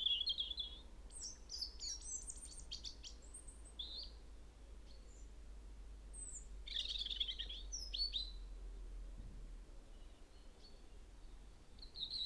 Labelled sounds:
European Robin (Erithacus rubecula)
- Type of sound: song